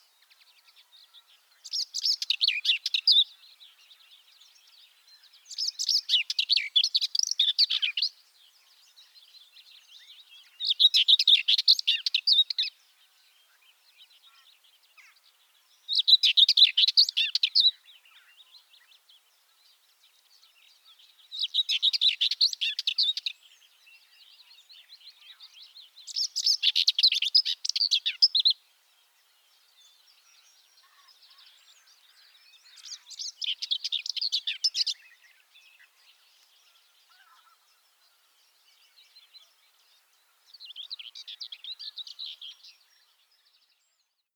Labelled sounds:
Common Whitethroat (Curruca communis)
- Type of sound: song